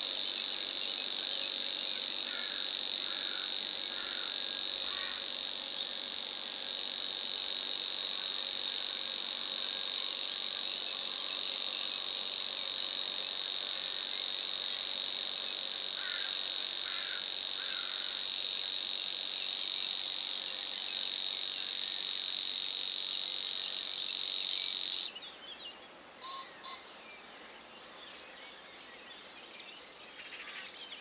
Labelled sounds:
Savi's Warbler (Locustella luscinioides)